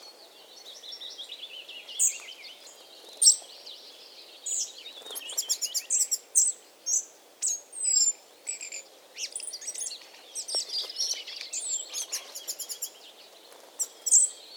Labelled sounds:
Spotted Flycatcher (Muscicapa striata)
- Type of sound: song